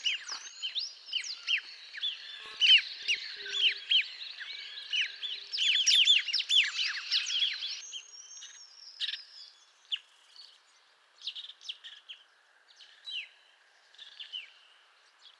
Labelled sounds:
Bolivian Blackbird (Oreopsar bolivianus)
- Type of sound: call